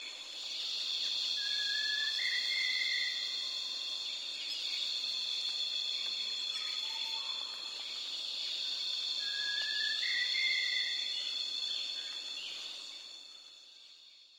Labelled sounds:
Eastern Bearded Greenbul (Criniger chloronotus)
- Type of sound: song
- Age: adult
- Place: Mikongo, Lope, Ogooué-Ivindo, Gabon
- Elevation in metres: 420
- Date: 2022-10-29 09:30